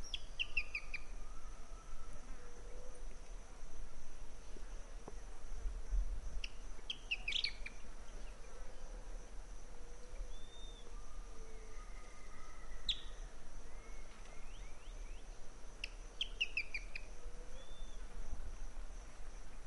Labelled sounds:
Pearly-vented Tody-Tyrant (Hemitriccus margaritaceiventer)
- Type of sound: song